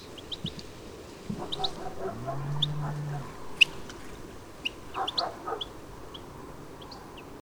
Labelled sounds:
European Goldfinch (Carduelis carduelis)
- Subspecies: carduelis